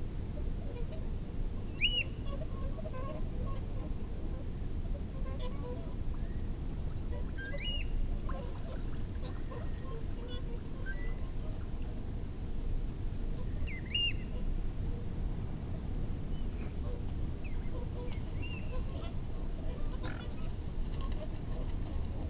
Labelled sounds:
Whooper Swan (Cygnus cygnus)